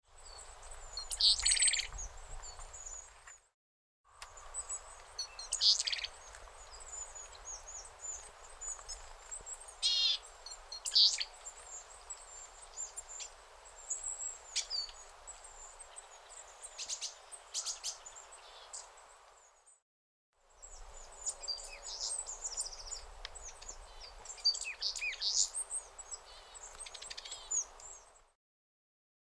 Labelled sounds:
Willow Tit (Poecile montanus)
- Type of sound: call
- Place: Gmina Lipowiec Kościelny, mławski, mazowieckie, Poland
- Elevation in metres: 170
- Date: 2017-01-30 11:00